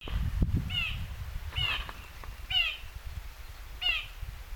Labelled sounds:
Acacia Pied Barbet (Tricholaema leucomelas)
- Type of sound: call
- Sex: male
- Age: adult
- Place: Zeekoegat mountain, Rouville, Free State, South Africa
- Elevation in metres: 1500
- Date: 2022-04-26 14:30